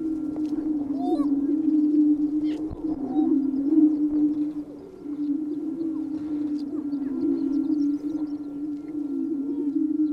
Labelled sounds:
Greater Prairie Chicken (Tympanuchus cupido)